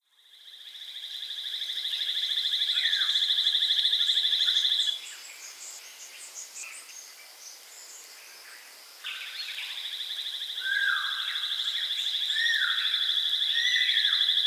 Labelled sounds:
Blue Paradise Flycatcher (Terpsiphone cyanescens)
- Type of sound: song
- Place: St. Paul's Subterranean national park, Palawan, Philippines
- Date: 1985-04-05 07:30